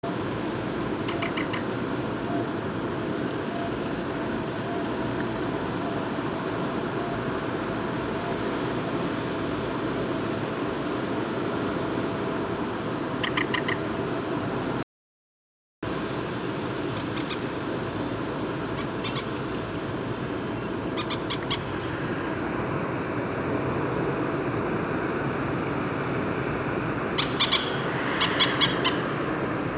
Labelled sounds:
Common Moorhen (Gallinula chloropus)
- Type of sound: call, flight call
- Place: Yuanchang Township, Taiwan
- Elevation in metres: 10
- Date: 2021-02-16 22:00